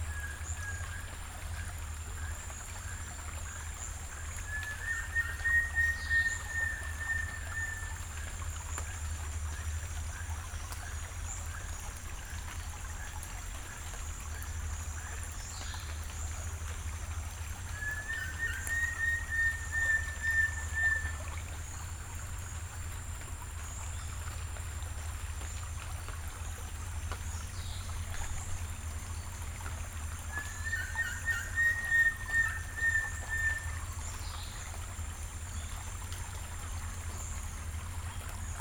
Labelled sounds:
Streak-chested Antpitta (Hylopezus perspicillatus)
- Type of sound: song